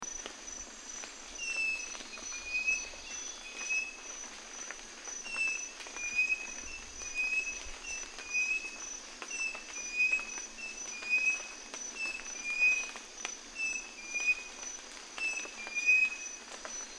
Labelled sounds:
Cinereous Mourner (Laniocera hypopyrra)
- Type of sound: song
- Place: Parque Nacional da Serra do Divisor, State of Acre, Brazil
- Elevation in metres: 170
- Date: 2019-05-14 07:30